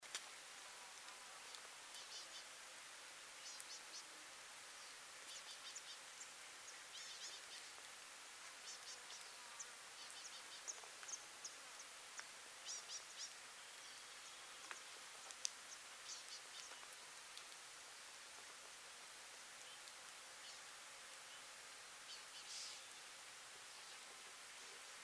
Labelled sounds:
Blue-grey Gnatcatcher (Polioptila caerulea)
- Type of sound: call
- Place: Saguaro National Park (near Tucson), Pima County, Arizona, United States
- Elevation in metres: 850
- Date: 2014-08-25 06:30